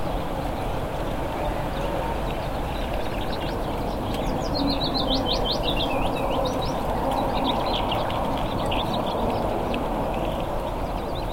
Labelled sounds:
Willow Warbler (Phylloscopus trochilus)
- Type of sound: song